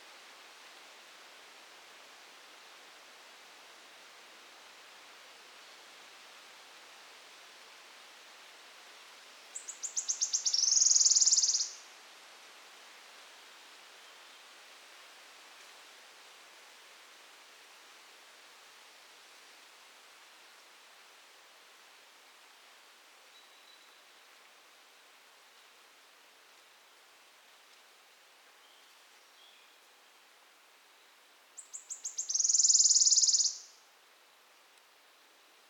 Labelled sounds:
Wood Warbler (Phylloscopus sibilatrix)
- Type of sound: song